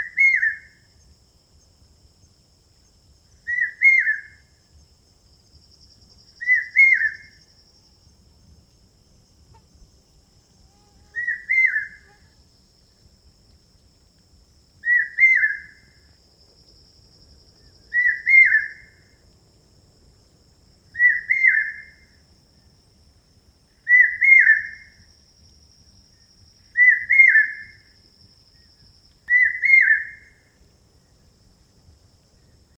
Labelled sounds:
Common Hawk-Cuckoo (Hierococcyx varius)
- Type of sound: song